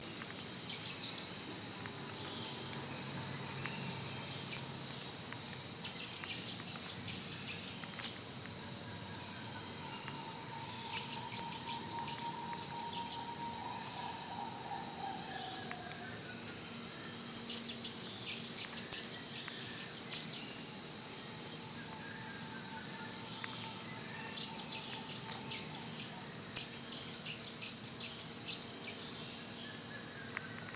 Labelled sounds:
Violet-headed Hummingbird (Klais guimeti)
- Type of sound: song
- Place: Palmichal area, Carabobo, Venezuela
- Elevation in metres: 600
- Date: 2000-08-13 09:00
- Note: ID certainty 100%. (Archiv. tape 116 side A track 40 seq. A)